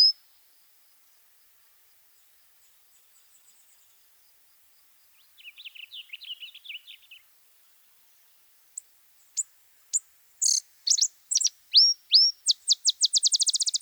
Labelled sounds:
Botteri's Sparrow (Peucaea botterii)